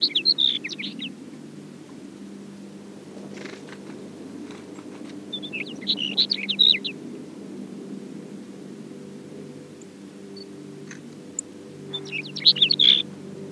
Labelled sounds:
Bell's Sparrow (Artemisiospiza belli)
- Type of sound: call, song
- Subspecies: canescens
- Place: Carl Gerhardy Wildlife Sanctuary, Los Angeles County, California, United States
- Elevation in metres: 900
- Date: 2020-11-21 15:05